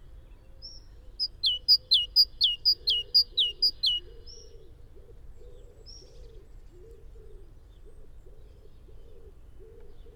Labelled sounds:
Great Tit (Parus major)